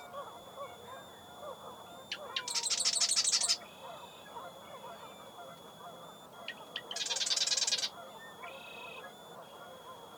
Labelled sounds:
Marsh Wren (Cistothorus palustris)
- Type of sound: song